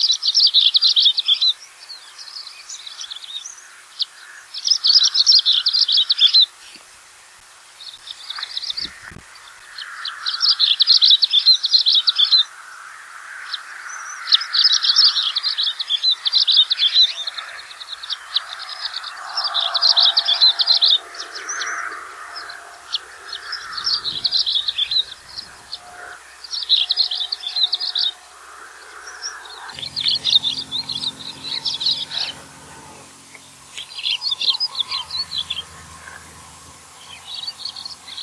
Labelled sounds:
Przevalski's Finch (Urocynchramus pylzowi)
- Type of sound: song